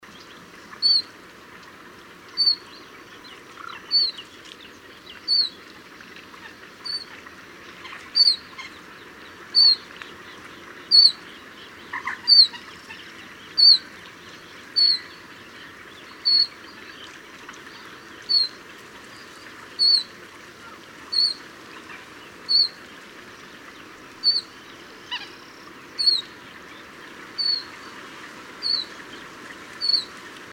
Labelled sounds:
Common Chiffchaff (Phylloscopus collybita)
- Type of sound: call
- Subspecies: tristis
- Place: Shreenagar Rural, Bharatpur, Rajasthan, India
- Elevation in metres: 180
- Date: 2014-12-13 08:30
- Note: There were quite a lot of Chiffchaffs around, but they were generally silent